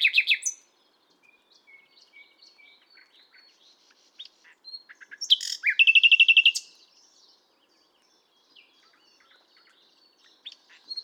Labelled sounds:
Common Nightingale (Luscinia megarhynchos)
- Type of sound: song